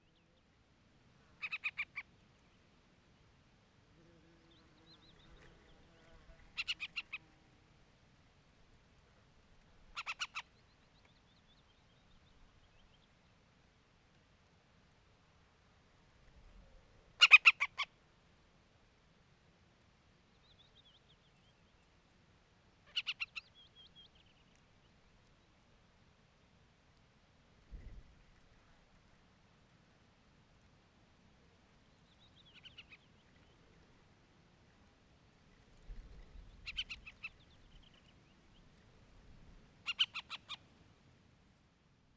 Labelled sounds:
Hen Harrier (Circus cyaneus)
- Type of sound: alarm call
- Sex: female
- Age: nestling
- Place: Gransjön, Vilhelmina Municipality, Västerbotten County, Sweden
- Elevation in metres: 550
- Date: 2022-06-07 16:15